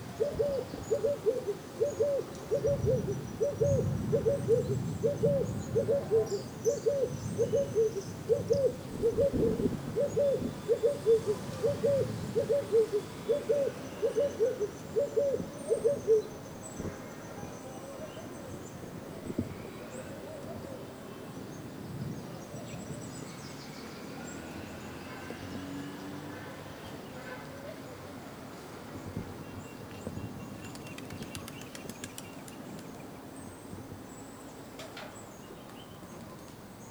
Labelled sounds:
Red-eyed Dove (Streptopelia semitorquata)
- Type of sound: song